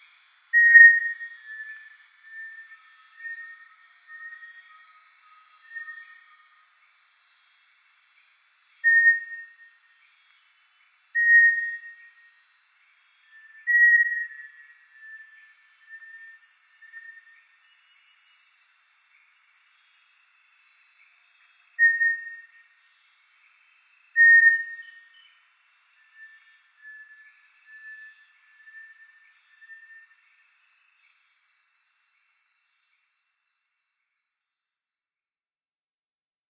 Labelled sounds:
Bartlett's Tinamou (Crypturellus bartletti)
- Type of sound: song